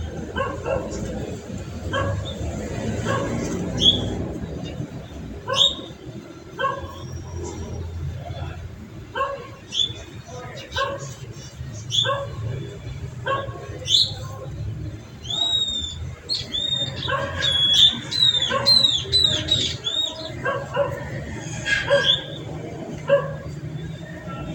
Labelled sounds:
House Sparrow (Passer domesticus)